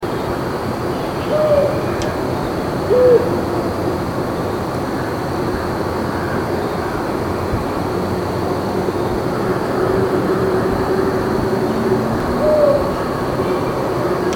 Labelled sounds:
Mottled Wood Owl (Strix ocellata)
- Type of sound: call
- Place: Bangaluru, Karnataka, India
- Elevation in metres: 920
- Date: 2007-01-03 04:00